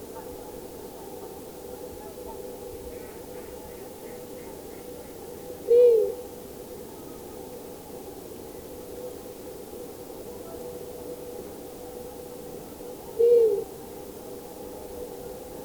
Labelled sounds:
Long-eared Owl (Asio otus)
- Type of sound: call